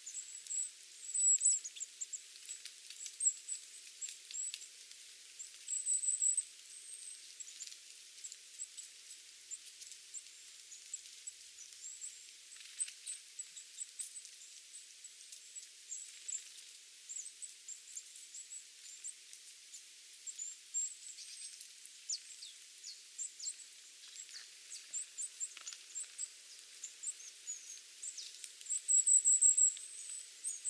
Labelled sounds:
Goldcrest (Regulus regulus)
- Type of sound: call